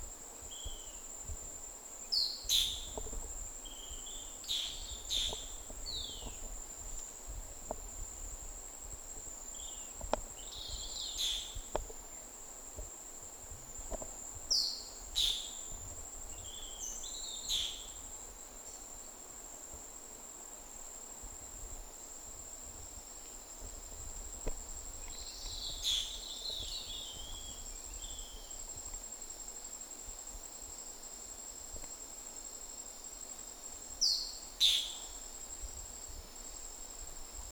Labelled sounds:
Red-headed Manakin (Ceratopipra rubrocapilla)
- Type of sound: display